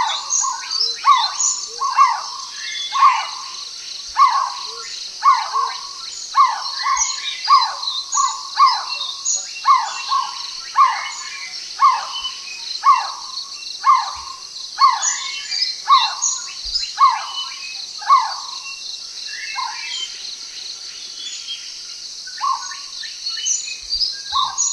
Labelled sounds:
Glittering Kingfisher (Caridonax fulgidus)